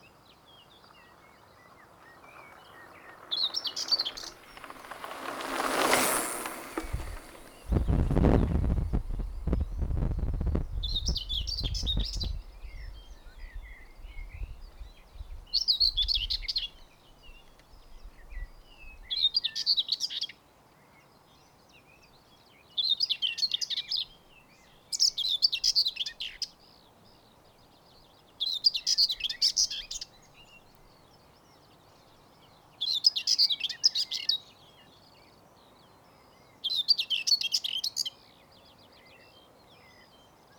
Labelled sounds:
Common Whitethroat (Curruca communis)
- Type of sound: song